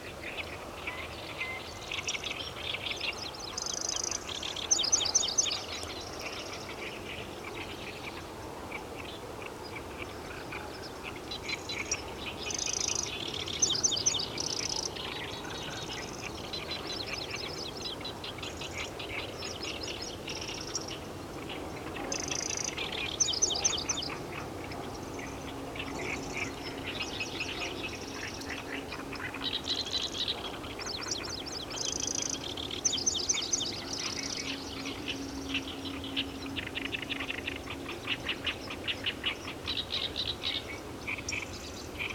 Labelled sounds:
Pallas's Grasshopper Warbler (Helopsaltes certhiola)
- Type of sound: song